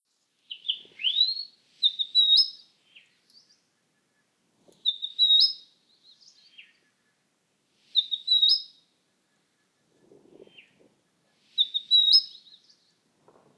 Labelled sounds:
Southern Scrub Robin (Drymodes brunneopygia)
- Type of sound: song
- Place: Nombinnie Nature Reserve, New South Wales, Australia
- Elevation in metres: 160
- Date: 2014-09-28 08:00